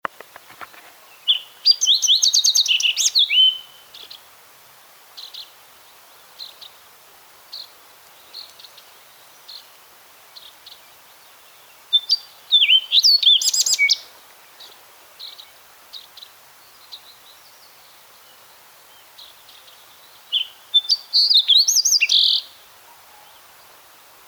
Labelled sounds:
Thick-billed Fox Sparrow (Passerella megarhyncha)
- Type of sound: song
- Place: Mount Tallac Trail, El Dorado County, California, United States
- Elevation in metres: 2100
- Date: 2017-06-30 17:30
- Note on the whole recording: About 30'away in a Jeffrey pine. Song mostly seems more typical of thick-billed subspecies but also throws in phrases that are more typical of slate-colored birds I find in Nevada (3rd phrase and last phrase). Amplified and high pass filter with Audacity